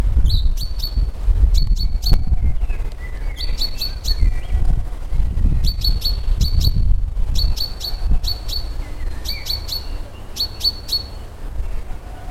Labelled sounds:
Great Tit (Parus major)
- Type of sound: alarm call, call
- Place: Verkių seniūnija (near Vilnius), Vilniaus miesto savivaldybė, Vilnius County, Lithuania
- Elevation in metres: 120
- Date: 2014-06-15 15:47
- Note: Conifer woodland border, near a small stream